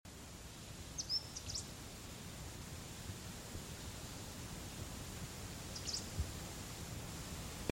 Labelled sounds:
White-vented Euphonia (Euphonia minuta)
- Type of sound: song
- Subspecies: minuta
- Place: Rio Grande, Sierra de Imataca, Bolívar, Venezuela
- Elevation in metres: 290
- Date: 1984-04-09 09:15